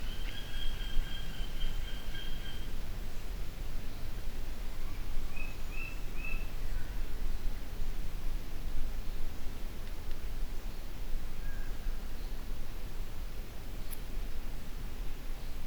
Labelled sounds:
White-tailed Eagle (Haliaeetus albicilla)
- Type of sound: call
- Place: Saxony (near Rietschen), Dresden, Sachsen, Germany
- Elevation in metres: 150
- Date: 2017-08-02 12:00